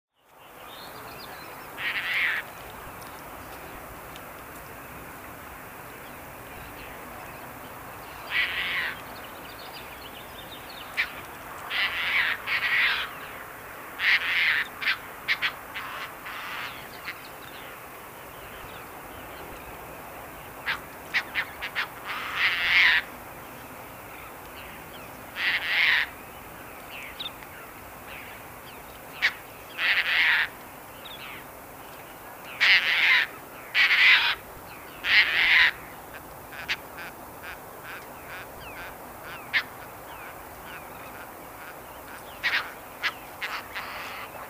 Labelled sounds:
Caspian Tern (Hydroprogne caspia)
- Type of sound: flight call
- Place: J Street Marina, Chula Vista, San Diego Co, California, United States
- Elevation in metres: 0
- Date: 2020-05-11 06:58
- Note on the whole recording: three interacting high in flight